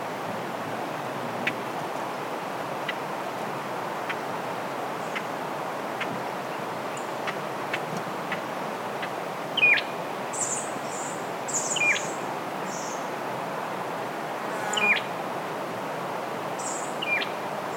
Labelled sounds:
Grey-breasted Wood Wren (Henicorhina leucophrys)